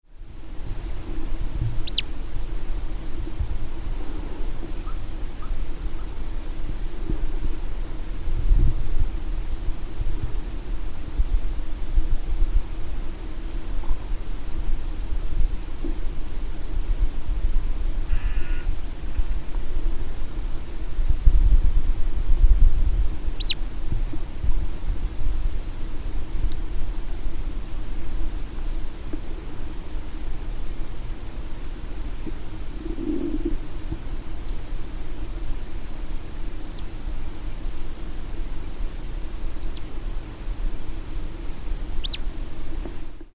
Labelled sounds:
Puna Miner (Geositta punensis)
- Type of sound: call
- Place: Moquegua-Puno Road, Moquegua, Peru
- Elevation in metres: 4500
- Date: 2011-05-22 10:40